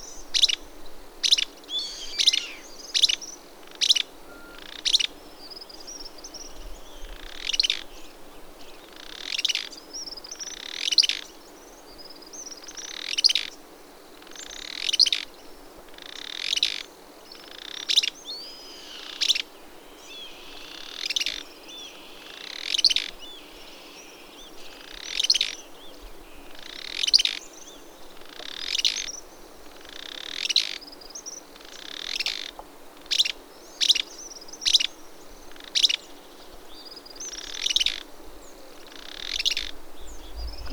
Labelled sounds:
Tawny-crowned Pygmy Tyrant (Euscarthmus meloryphus)